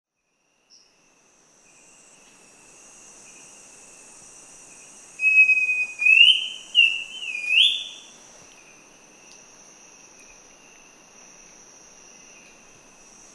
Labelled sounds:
Brown-winged Schiffornis (Schiffornis turdina)
- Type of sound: canto
- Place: ESEC de Murici, Murici-AL, Alagoas, Brazil
- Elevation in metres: 580
- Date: 2017-06-14 15:25